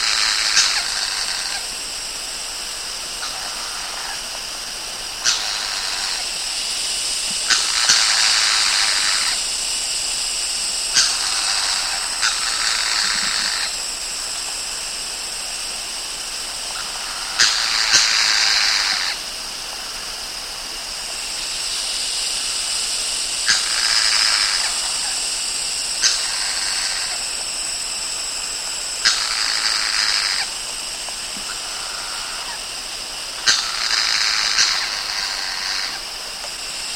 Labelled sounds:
Whitehead's Broadbill (Calyptomena whiteheadi)
- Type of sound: song